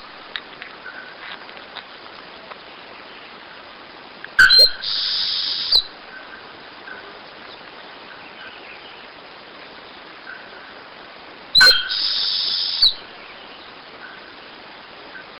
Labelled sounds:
Ochre-rumped Antbird (Drymophila ochropyga)
- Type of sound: song